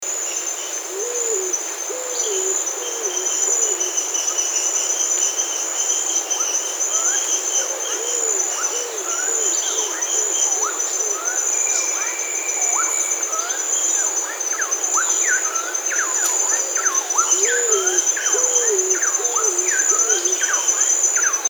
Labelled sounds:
Pink-headed Imperial Pigeon (Ducula rosacea)
- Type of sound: song
- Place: Tanimbar Islands: Site 1 Yamdena, Maluku, Indonesia
- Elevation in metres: 40
- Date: 2012-08-19 07:30
- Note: This species was not actually seen at the site, but the song is almost identical to other recordings of this species on XC